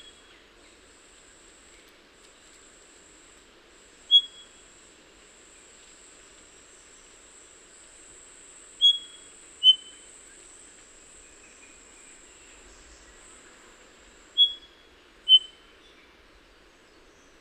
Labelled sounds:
Grey Whistler (Pachycephala simplex)
- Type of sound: song